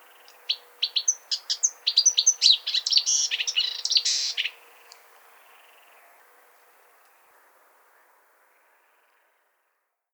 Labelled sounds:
Marsh Warbler (Acrocephalus palustris)